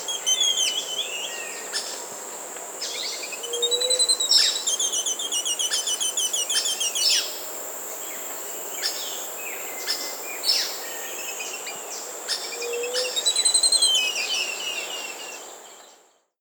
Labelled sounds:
Cinnamon Becard (Pachyramphus cinnamomeus)
- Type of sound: call
- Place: Gamboa, Colon province, Panama
- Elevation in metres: 30
- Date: 2019-01-30 09:30